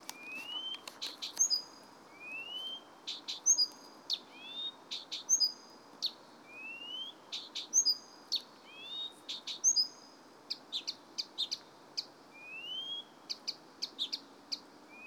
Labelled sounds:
Blyth's Reed Warbler (Acrocephalus dumetorum)
- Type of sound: song
- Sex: male
- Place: Slorene øst, Nordre Follo, Viken, Norway
- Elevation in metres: 40
- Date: 2022-06-11 01:00